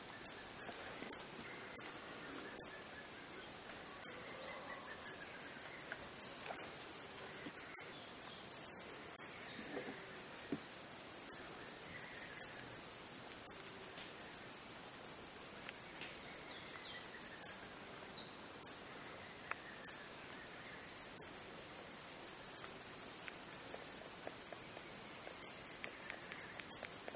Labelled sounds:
Pectoral Sparrow (Arremon taciturnus)
- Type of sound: call
- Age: adult
- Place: Fazenda São Miguel, Itajá, Goiás, Brazil
- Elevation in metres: 550
- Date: 2024-01-18 7:34
- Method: in the hand